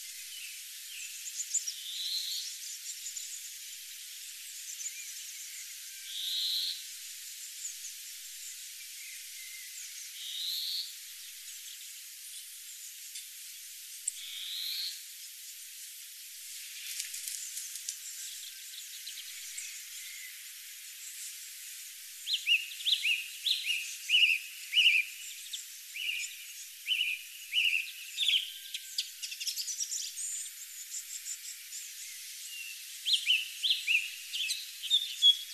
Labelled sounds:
Song Thrush (Turdus philomelos)
- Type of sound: song